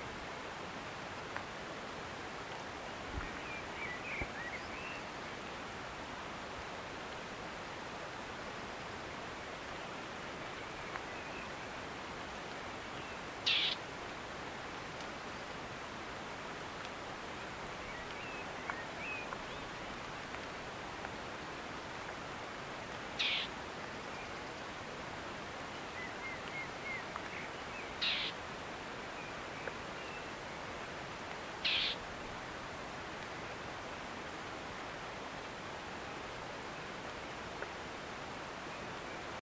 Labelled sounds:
Dartford Warbler (Curruca undata)